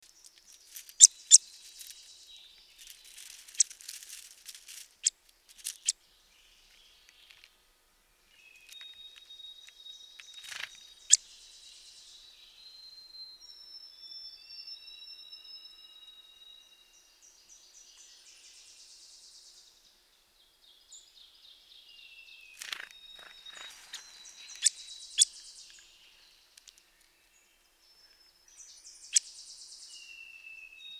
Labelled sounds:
Connecticut Warbler (Oporornis agilis)
- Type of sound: call
- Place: Pink Mountain Road, British Columbia, Canada
- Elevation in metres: 1000
- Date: 2014-06-01 07:30
- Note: calls in response to playback from the same bird as in XC181814. While calling the bird was moving on or near the ground